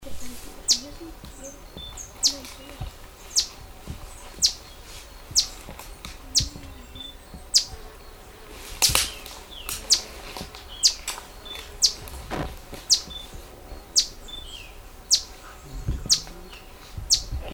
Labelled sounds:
Fawn-breasted Brilliant (Heliodoxa rubinoides)
- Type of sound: call
- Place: Area natural el sutu Mistrato, Risaralda, Colombia
- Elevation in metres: 1800
- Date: 2014-01-11 10:00